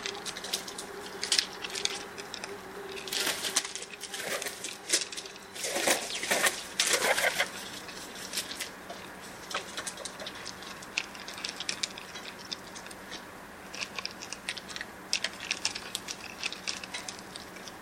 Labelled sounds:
Hooded Crow (Corvus cornix)